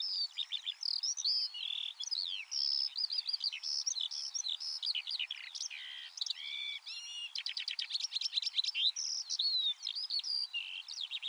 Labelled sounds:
Eurasian Skylark (Alauda arvensis)
- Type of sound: song